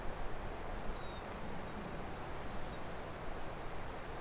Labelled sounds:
Hazel Grouse (Tetrastes bonasia)
- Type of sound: song
- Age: adult
- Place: Rogojel, Sacuieu, Cluj County, Romania
- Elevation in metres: 1200
- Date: 2015-08-25 11:15
- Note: No modification. Two Hazel Grouse were flushed from along the road. Responding to playback, one flew back and started to sing. Mixed forest with deciduous and coniferous trees